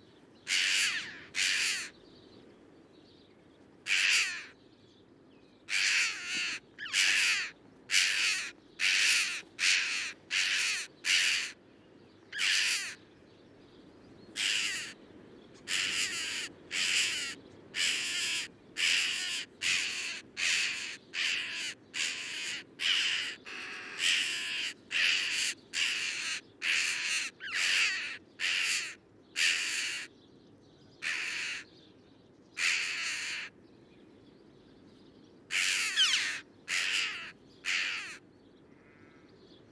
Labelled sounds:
Red-billed Chough (Pyrrhocorax pyrrhocorax)
- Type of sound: call